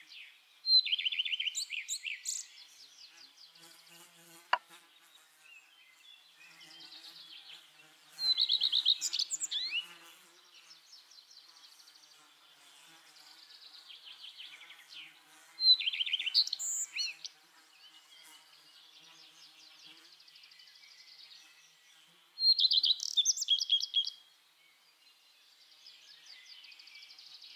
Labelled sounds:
Common Redstart (Phoenicurus phoenicurus)
- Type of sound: song